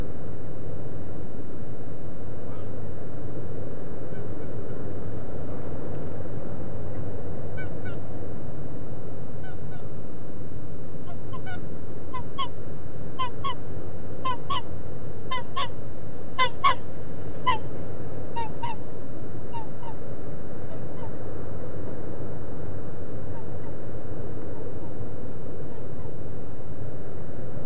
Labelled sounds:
Whooper Swan (Cygnus cygnus)
- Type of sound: nocturnal flight call
- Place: Tacumshane, Wexford, County Wexford, Ireland
- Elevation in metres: 0
- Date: 2021-12-18 00:00